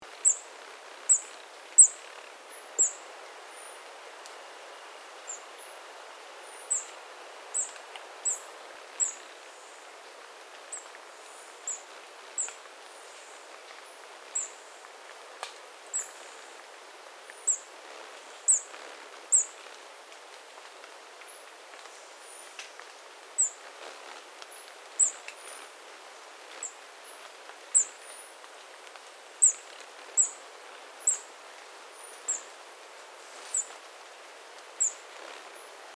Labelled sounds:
Mountain Velvetbreast (Lafresnaya lafresnayi)
- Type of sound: call
- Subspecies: saul
- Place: R. N. Rio Blanco, Caldas, Colombia
- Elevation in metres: 2600
- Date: 2008-07-19 13:00
- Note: calls from a female feeding at some flowers along the trail